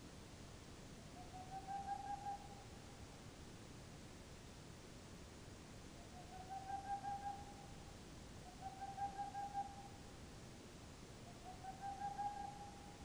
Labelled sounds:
Boreal Owl (Aegolius funereus)
- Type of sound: song